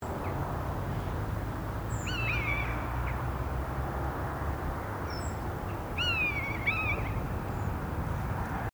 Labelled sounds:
Common Buzzard (Buteo buteo)
- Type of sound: call
- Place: Driel, Overbetuwe, Gelderland, Netherlands
- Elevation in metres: 10
- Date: 2019-10-29 11:45